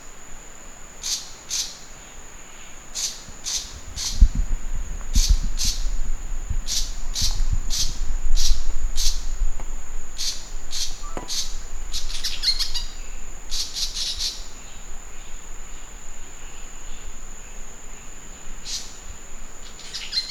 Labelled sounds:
Rarotonga Monarch (Pomarea dimidiata)